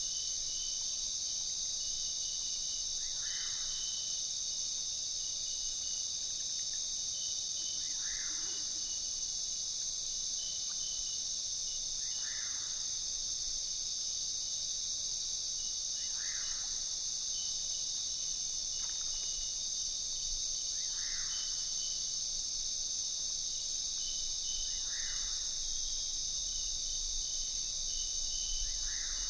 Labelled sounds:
Pauraque (Nyctidromus albicollis)